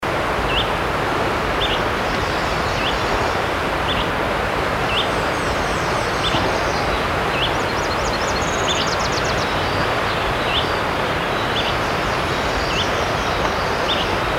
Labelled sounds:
Olive-chested Flycatcher (Myiophobus cryptoxanthus)
- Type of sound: dawn song
- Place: Zamora-Chinchipe: near Panguri, Ecuador
- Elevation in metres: 1700
- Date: 2006-09-26 06:05